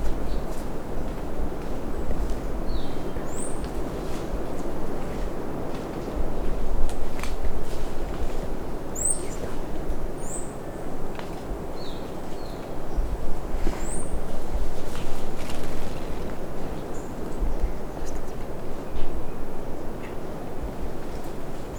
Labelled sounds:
Black-chested Fruiteater (Pipreola lubomirskii)
- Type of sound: call